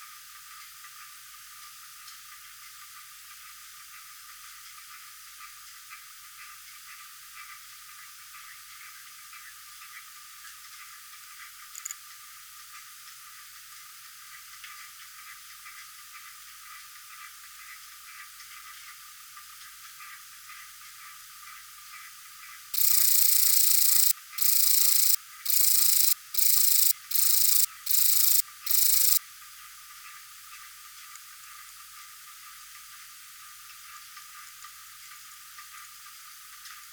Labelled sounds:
Gavrogo Bush-cricket (Rhacocleis crypta)
- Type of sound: calling song